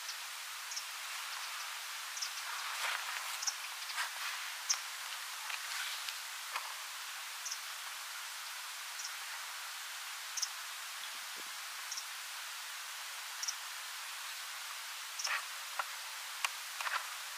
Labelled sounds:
Arctic Warbler (Phylloscopus borealis)
- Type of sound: call
- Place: Træna, Nordland, Norway
- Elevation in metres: 0
- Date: 2016-09-08 10:30
- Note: The bird is an Arctic Warbler - a very rare bird in Norway. BUT; the call it made sounds more like an Phylloscopus-examinandus (Kamchatka Leaf Warbler). Anyone with experience with these two? Can the Arctic make this call as well?